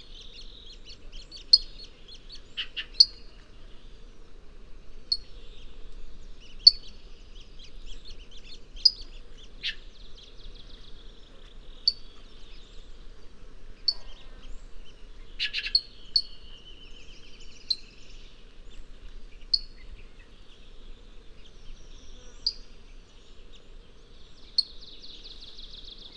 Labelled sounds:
Madagascar Grebe (Tachybaptus pelzelnii)
- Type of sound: alarm call